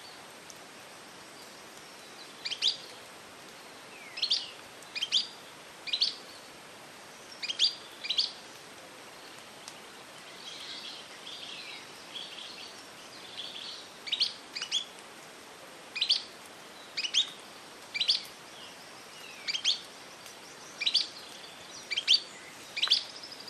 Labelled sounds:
Tawny-crowned Pygmy Tyrant (Euscarthmus meloryphus)